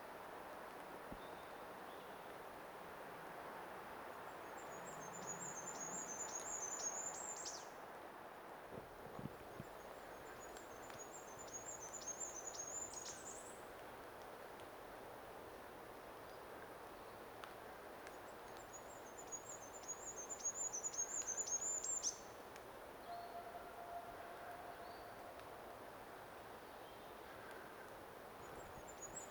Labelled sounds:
Goldcrest (Regulus regulus)